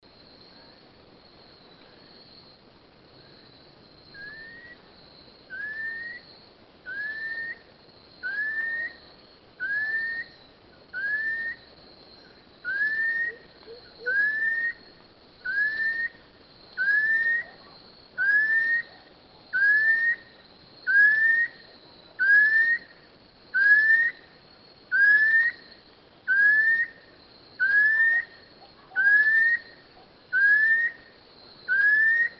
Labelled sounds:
Rufous-collared Kingfisher (Actenoides concretus)
- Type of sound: song
- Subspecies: concretus
- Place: Koto Parik Gadang Diateh, Kabupaten Solok Selatan, Sumatera Barat, Indonesia
- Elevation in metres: 1300
- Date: 2019-08-21 07:00